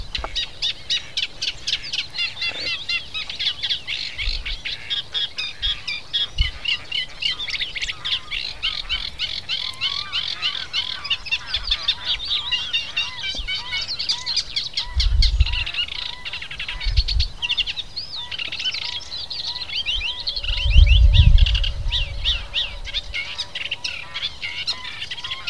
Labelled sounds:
Eurasian Reed Warbler (Acrocephalus scirpaceus)
- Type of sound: song
- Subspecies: scirpaceus
- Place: Lexmond, Vijfheerenlanden, Utrecht, Netherlands
- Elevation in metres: 0
- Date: 2022-05-06 06:45